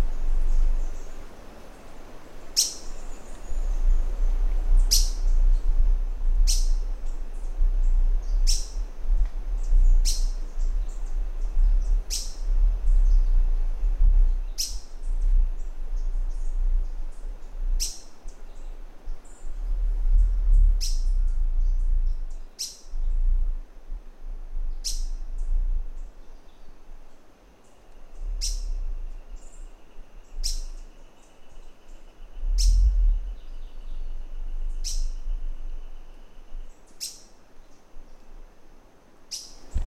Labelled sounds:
Uniform Treehunter (Thripadectes ignobilis)